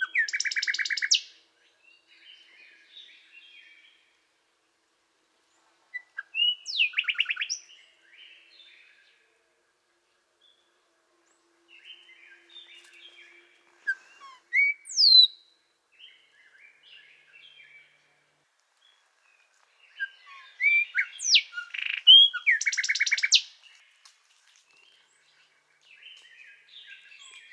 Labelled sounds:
Sinaloa Wren (Thryophilus sinaloa)